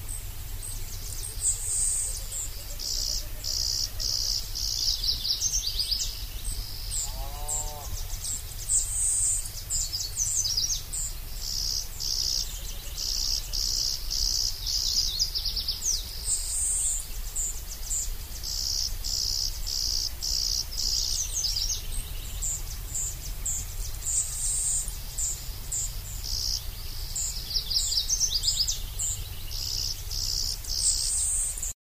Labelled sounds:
Clay-colored Sparrow (Spizella pallida)
- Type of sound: song